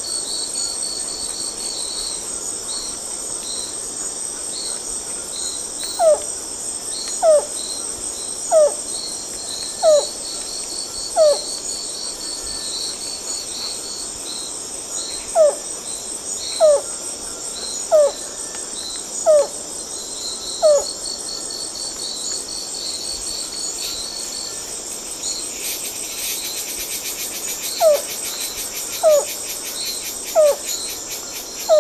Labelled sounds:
Amazonian Antpitta (Hylopezus berlepschi)
- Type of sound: song